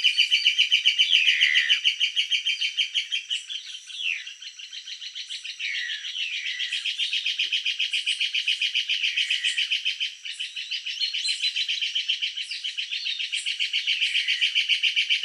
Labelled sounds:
Tawny-winged Woodcreeper (Dendrocincla anabatina)
- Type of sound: song